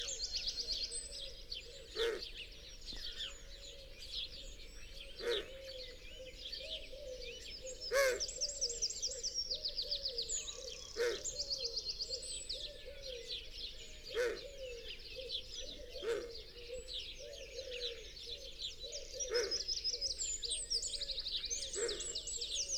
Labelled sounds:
Eurasian Collared Dove (Streptopelia decaocto)
- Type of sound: call
- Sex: female, male
- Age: adult
- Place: Ryedale District (near Helperthorpe), North Yorkshire, England, United Kingdom
- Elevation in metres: 80
- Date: 2020-04-11 06:01
- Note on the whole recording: Collared dove call ... dpa 4060s in parabolic to MixPre3 ... not filtered ... parabolic ... pair of birds